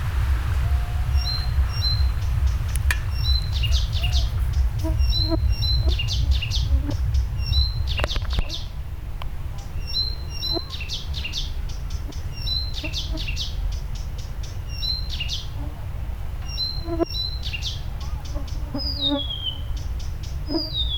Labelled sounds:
Blyth's Reed Warbler (Acrocephalus dumetorum)
- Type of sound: song